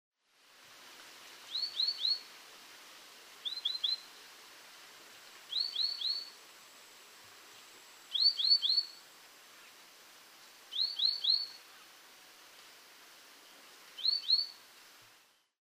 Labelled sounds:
Plumbeous Euphonia (Euphonia plumbea)
- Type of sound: call
- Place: Sabanitas, Inirida, Guainia, Colombia
- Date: 2021-11-23 08:00